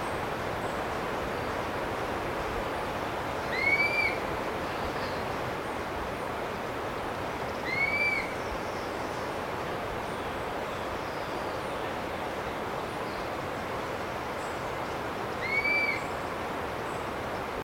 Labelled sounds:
Dusky-capped Flycatcher (Myiarchus tuberculifer)
- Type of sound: song